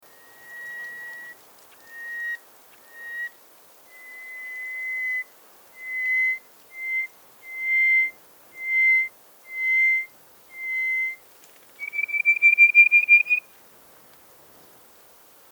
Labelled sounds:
Greater Hoopoe-Lark (Alaemon alaudipes)
- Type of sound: song
- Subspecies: alaudipes
- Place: near Sandafa Al Far, Egypt
- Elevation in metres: 100
- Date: 2012-05-05 09:51
- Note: heavy wind